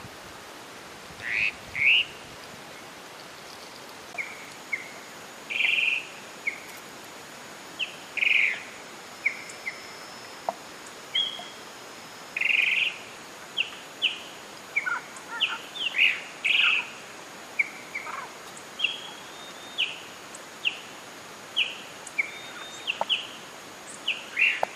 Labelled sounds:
Chalk-browed Mockingbird (Mimus saturninus)
- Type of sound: song
- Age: adult
- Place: Santa Rita do Novo Destino, Goiás, Chácara Jayrson, Brazil
- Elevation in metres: 500
- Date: 2022-07-30 9:16